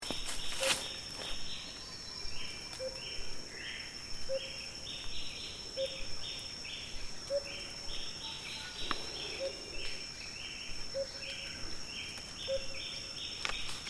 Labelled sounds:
Yellow-billed Barbet (Trachyphonus purpuratus)
- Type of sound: song
- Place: Mbam et Djerem National Park, WCS research station for Chimpanzee studies, main camp, Cameroon
- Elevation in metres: 750
- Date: 2019-03-04 10:00
- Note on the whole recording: I heard a male on forest interior from canopy I guess, in a location with moderate canopy cover and open understory, due that is an elephant trail. Recording distance was 15 meters, perhaps